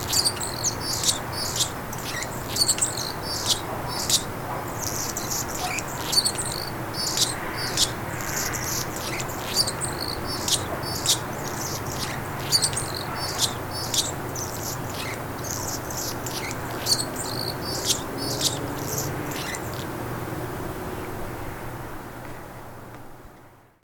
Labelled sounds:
Anna's Hummingbird (Calypte anna)
- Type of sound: song